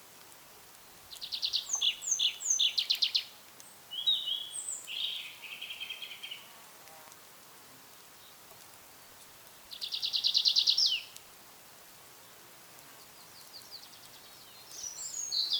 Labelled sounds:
Tree Pipit (Anthus trivialis)
- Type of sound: song